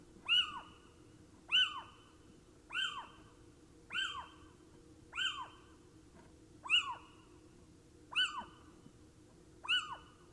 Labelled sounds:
Little Owl (Athene noctua)
- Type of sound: call, song
- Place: Saint-Lucien, Eure-et-Loir, Centre-Val de Loire, France
- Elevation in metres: 140
- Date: 2021-04-19 22:00